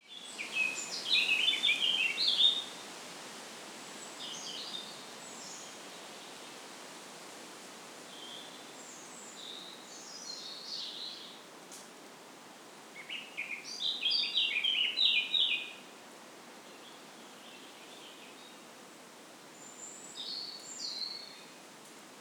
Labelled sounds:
Eurasian Blackcap (Sylvia atricapilla)
- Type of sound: song
- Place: Mazamet, Tarn, Occitanie, France
- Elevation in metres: 1100
- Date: 2021-06-13 14:05